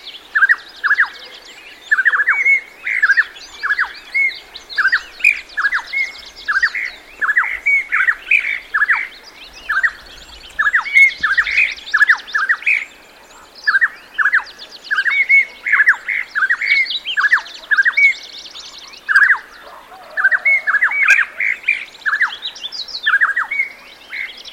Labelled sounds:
Black-streaked Scimitar Babbler (Erythrogenys gravivox)